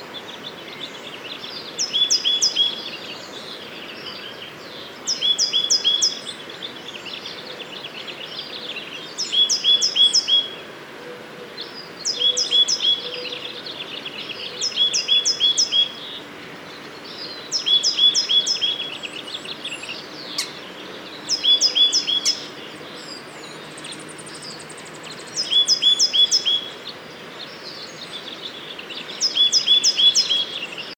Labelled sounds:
Oak Titmouse (Baeolophus inornatus)